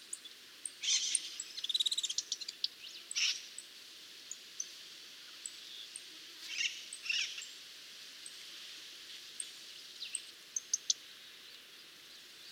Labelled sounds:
White-crested Tyrannulet (Serpophaga subcristata)
- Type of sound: song